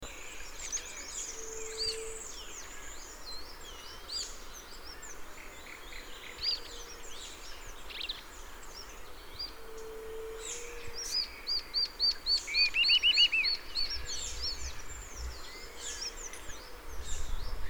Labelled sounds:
Rough-legged Tyrannulet (Phyllomyias burmeisteri)
- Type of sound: song
- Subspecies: burmeisteri
- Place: Forestal Belga (Cruce Caballero), San Pedro, Misiones, Argentina
- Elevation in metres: 420
- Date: 2019-10-24 10:00
- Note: BLL539-21 "AVES ARGENTINAS/AOP Inventario Fauna"